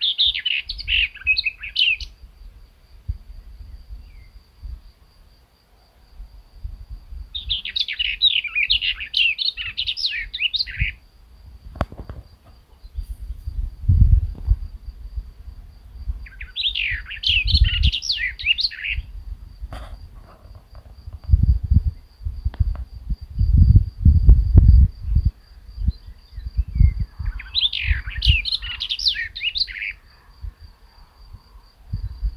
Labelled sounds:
Barred Warbler (Curruca nisoria)
- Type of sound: song